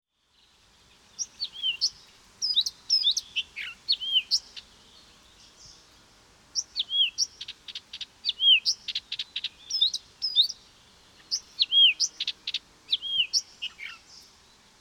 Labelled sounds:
Blyth's Reed Warbler (Acrocephalus dumetorum)
- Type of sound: song
- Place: Ilomantsi, Joensuu, North Karelia, Finland
- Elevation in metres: 170
- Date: 2009-06-06 09:30